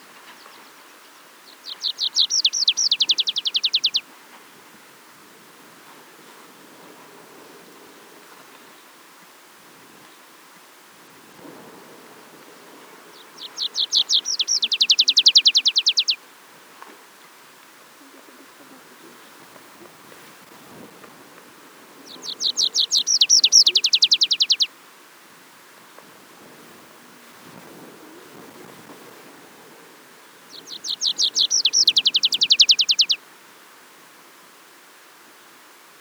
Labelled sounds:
Tree Pipit (Anthus trivialis)
- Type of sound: song